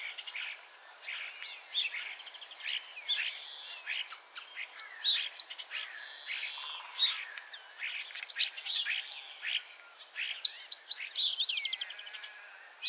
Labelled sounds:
Common Starling (Sturnus vulgaris)